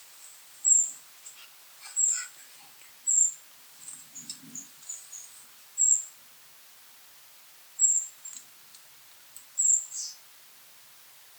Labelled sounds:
Short-toed Treecreeper (Certhia brachydactyla)
- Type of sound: call
- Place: Hallands Väderö, Båstad Municipality, Skåne län, Sweden
- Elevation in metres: 10
- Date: 2023-11-18 09:00